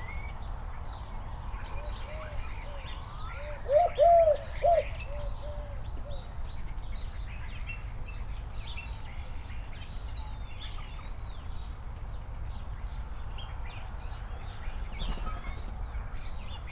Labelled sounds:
Eurasian Collared Dove (Streptopelia decaocto)